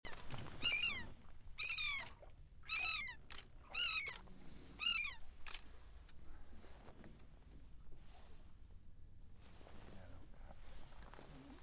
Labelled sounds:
Andean Gull (Chroicocephalus serranus)
- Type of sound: call
- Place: Lake Junin (Junin), Peru
- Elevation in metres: 4100
- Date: 2016-08-05 06:00